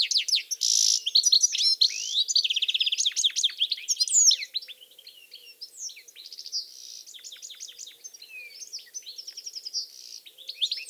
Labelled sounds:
European Goldfinch (Carduelis carduelis)
- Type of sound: song